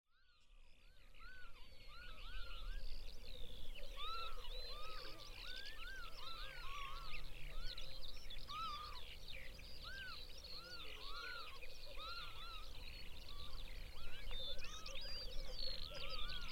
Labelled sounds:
Eurasian Skylark (Alauda arvensis)
- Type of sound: song
- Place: Hindaste, Lääne-Nigula Parish, Lääne maakond, Estonia
- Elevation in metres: 20
- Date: 2019-05-13 07:26
- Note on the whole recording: filtered for voices, Open fields